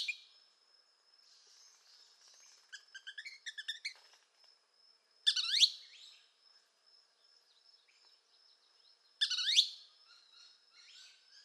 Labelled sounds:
Thick-billed Kingbird (Tyrannus crassirostris)
- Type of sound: call